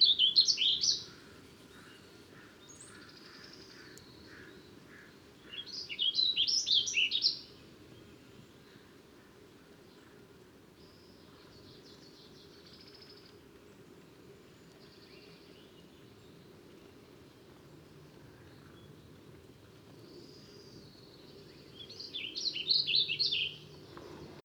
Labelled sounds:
Warbling Vireo (Vireo gilvus)
- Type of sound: song